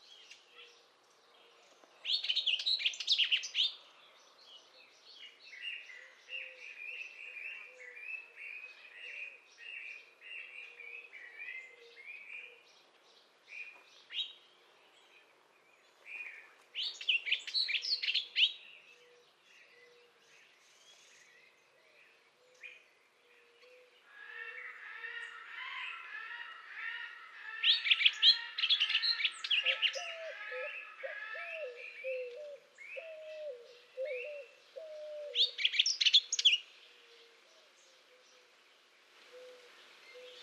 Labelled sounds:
Hooded Oriole (Icterus cucullatus)
- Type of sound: song